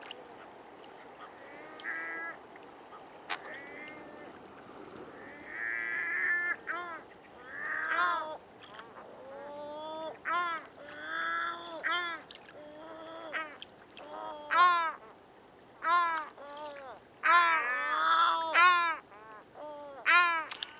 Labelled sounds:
Yellow-legged Gull (Larus michahellis)
- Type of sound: call
- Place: Arrondissement d'Istres (near Port-Saint-Louis-du-Rhône), Bouches-du-Rhône, Provence-Alpes-Côte d'Azur, France
- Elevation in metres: 0
- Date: 2023-04-09 11:30